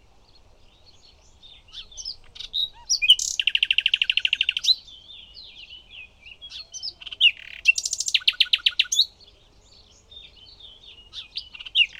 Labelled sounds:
Common Nightingale (Luscinia megarhynchos)
- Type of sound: song